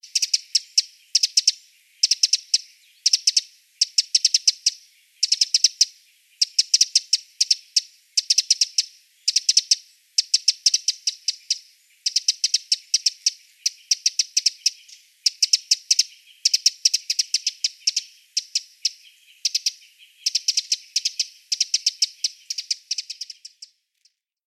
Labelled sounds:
Eurasian Wren (Troglodytes troglodytes)
- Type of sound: alarm call
- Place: Eriz, Thun District, Canton of Bern, Switzerland
- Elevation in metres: 1500
- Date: 2014-08-04 09:30